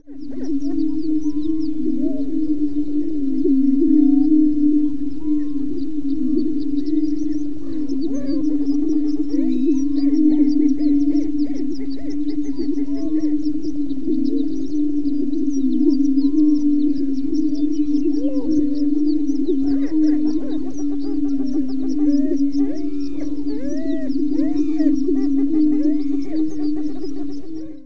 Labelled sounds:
Greater Prairie Chicken (Tympanuchus cupido)
- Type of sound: drumming, flight call, song
- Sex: male
- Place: Bledsoe Ranch (PRIVATE), Wray, Yuma County, Colorado, United States
- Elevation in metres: 1100
- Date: 2016-04-15 6:00
- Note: 26 males and 3 females at the lek site. You can hear two males clucking as they defend their territory